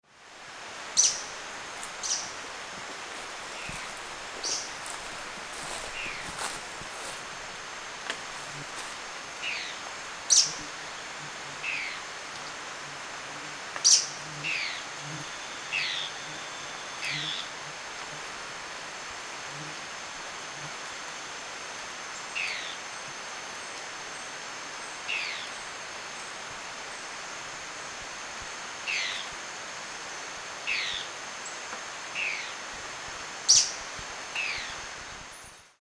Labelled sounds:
Dusky-throated Antshrike (Thamnomanes ardesiacus)
- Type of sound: alarm call
- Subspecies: obidensis
- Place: Roura, Cacao, French Guiana
- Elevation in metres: 30
- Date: 2010-07-07